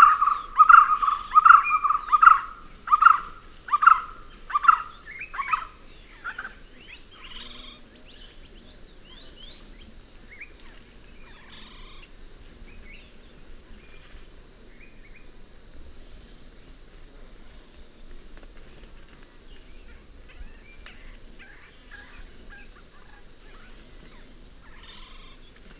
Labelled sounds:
White-cheeked Barbet (Psilopogon viridis)
- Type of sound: call